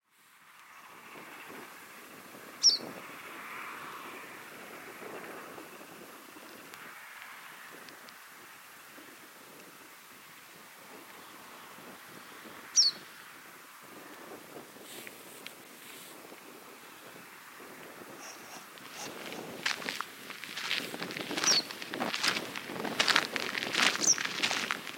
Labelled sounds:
Western Yellow Wagtail (Motacilla flava)
- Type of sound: call
- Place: Chatanga, Taymyrsky Dolgano-Nenetsky District, Krasnoyarsk Krai, Russian Federation
- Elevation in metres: 50
- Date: 2015-07-11 14:00